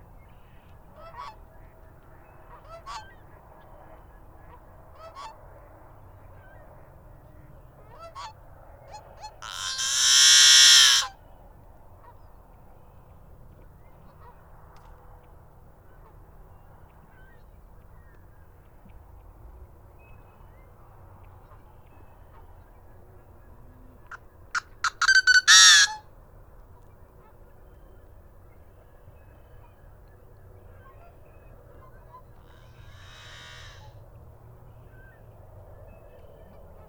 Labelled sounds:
Yellow-headed Blackbird (Xanthocephalus xanthocephalus)
- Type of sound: song